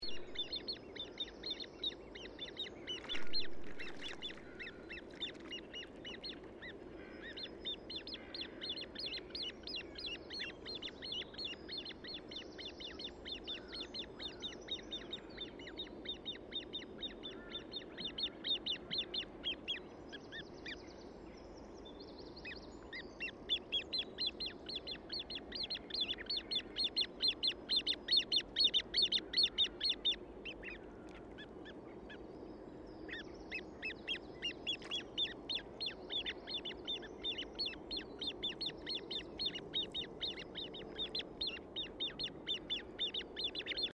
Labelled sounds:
Great Crested Grebe (Podiceps cristatus)
- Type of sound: begging call
- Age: juvenile
- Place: Great Britain (near Longstanton), Cambridgeshire, England, United Kingdom
- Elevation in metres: 10
- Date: 2018-07-20 04:30